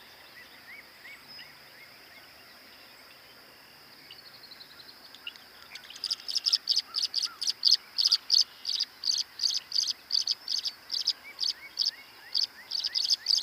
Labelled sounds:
Tree Swallow (Tachycineta bicolor)